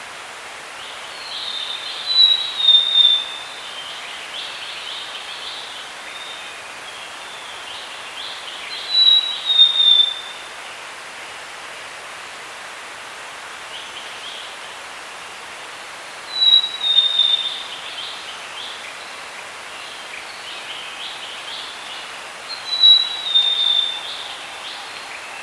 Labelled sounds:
Swynnerton's Robin (Swynnertonia swynnertoni)
- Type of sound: song